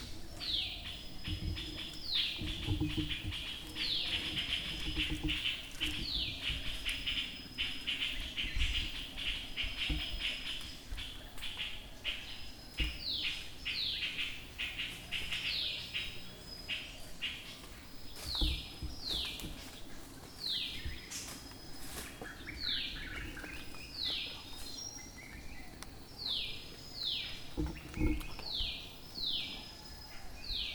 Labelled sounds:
Streak-eared Bulbul (Pycnonotus conradi)
- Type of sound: song
- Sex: male
- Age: adult
- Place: Protection forest, first point count on forest edge, Laos university demostration forest, Vientiane Prefecture, Laos
- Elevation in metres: 240
- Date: 2018-11-08 07:00
- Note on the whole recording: Perhaps three or two individuals calling from the canopy in a bamboo dominated forest. This forest is interesting because is a mixed of disturbance tolerant and forest specialist species. I never saw the bulbuls inside but I heard them quite frequently